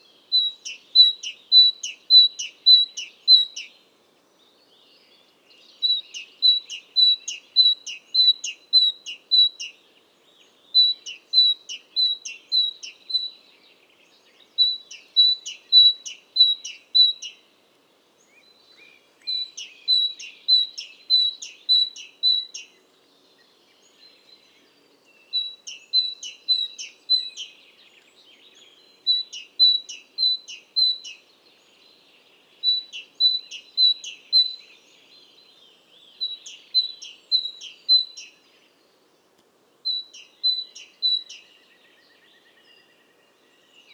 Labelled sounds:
Great Tit (Parus major)
- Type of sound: song